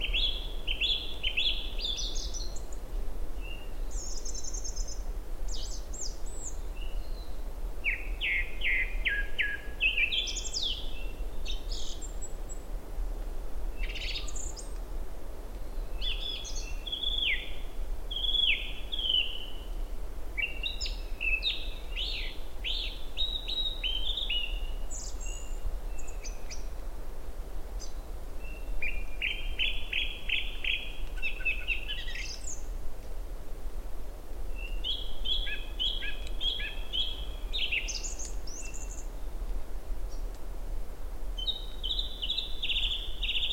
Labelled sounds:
Song Thrush (Turdus philomelos)
- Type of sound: song